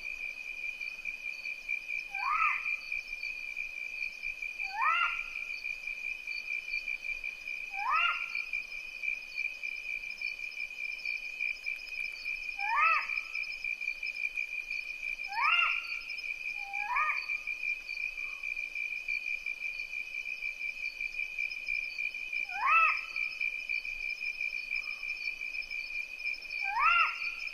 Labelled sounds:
Little Owl (Athene noctua)